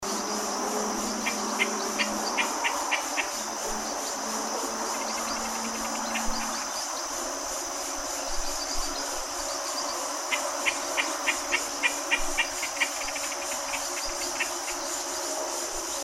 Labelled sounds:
Henna-capped Foliage-gleaner (Clibanornis rectirostris)
- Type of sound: call
- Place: Piracicaba, São Paulo, Brazil
- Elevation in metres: 500
- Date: 2011-02-05 11:00
- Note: FNJV 30339